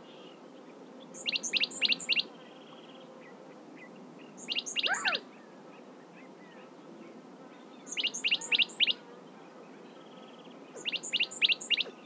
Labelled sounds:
Oak Titmouse (Baeolophus inornatus)